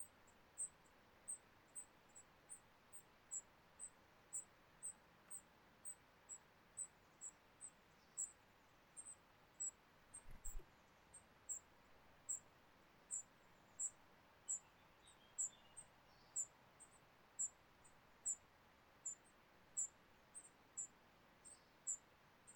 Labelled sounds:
Spotted Flycatcher (Muscicapa striata)